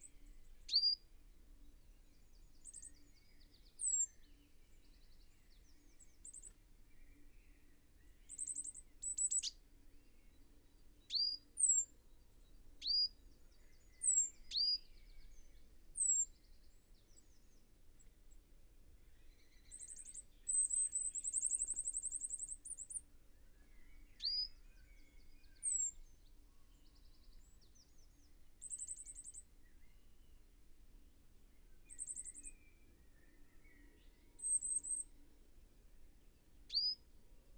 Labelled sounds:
Coal Tit (Periparus ater)
- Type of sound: call